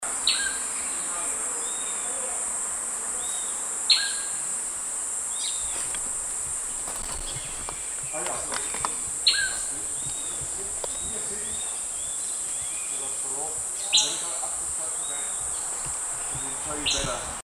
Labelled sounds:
Riverside Wren (Cantorchilus semibadius)
- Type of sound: call
- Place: Rincon, Puntarenas, Costa Rica
- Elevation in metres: 100
- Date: 2012-07-03